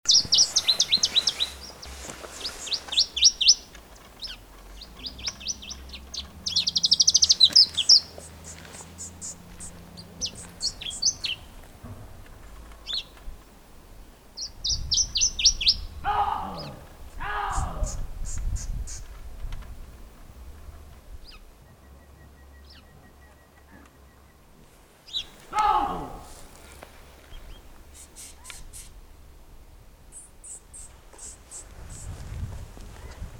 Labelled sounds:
Brown Woodland Warbler (Phylloscopus umbrovirens)
- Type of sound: song
- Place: Tanomah, Aseer Province, Saudi Arabia
- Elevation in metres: 2300
- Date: 2014-01-25 08:00
- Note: Enormous male hamadryas baboon Papio hamadryas in the 'background'. Also cricket